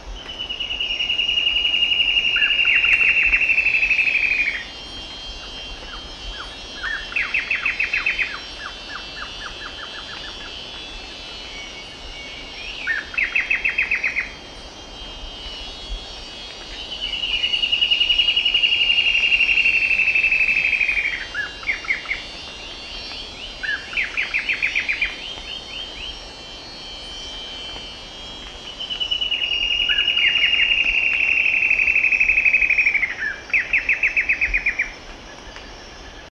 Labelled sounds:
White-browed Antbird (Myrmoborus leucophrys)
- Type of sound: song